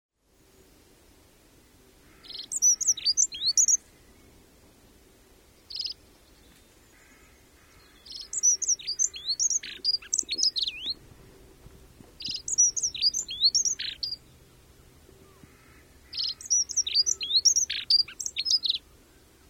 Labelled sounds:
Dunnock (Prunella modularis)
- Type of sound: song
- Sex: male
- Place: Isle of Wight, England, United Kingdom
- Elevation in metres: 100
- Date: 2014-04-17 05:30